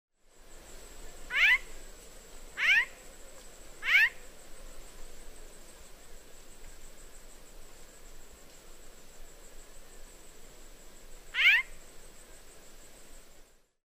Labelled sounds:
Crested Drongo (Dicrurus forficatus)
- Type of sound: call
- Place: Ankarafantsika NP, Mahajanga, Madagascar
- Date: 2012-10-10 16:00